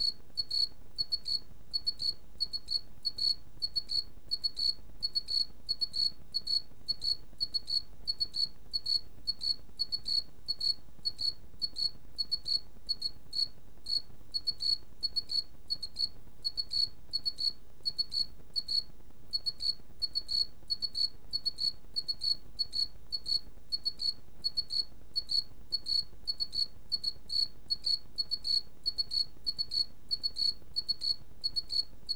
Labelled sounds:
Truljalia versicolor
- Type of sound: calling song